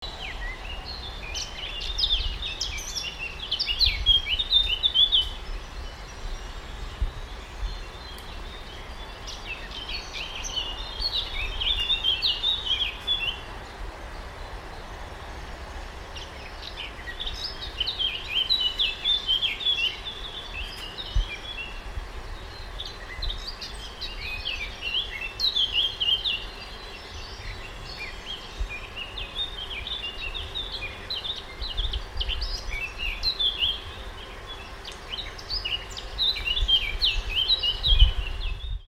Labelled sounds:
Eurasian Blackcap (Sylvia atricapilla)
- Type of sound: song
- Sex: male
- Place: Limni Agias, Chania, Crete, Greece
- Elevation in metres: 40
- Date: 2015-06-16 10:35